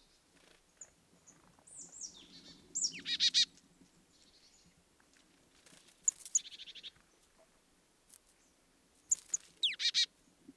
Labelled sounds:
Marsh Tit (Poecile palustris)
- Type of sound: call